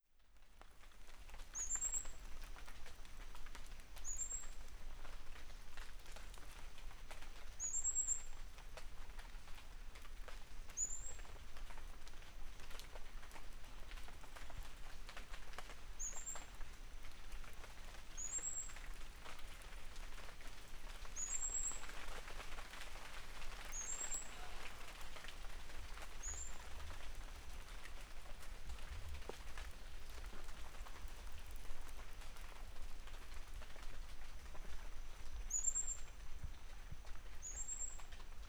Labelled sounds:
Black-throated Sunbird (Aethopyga saturata)
- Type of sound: call
- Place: Fraser's Hill, Pahang, Malaysia
- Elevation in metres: 1200
- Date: 2022-12-14 09:00
- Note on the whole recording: Thin calls from bird foraging in garden bushes alongside road on damp, misty morning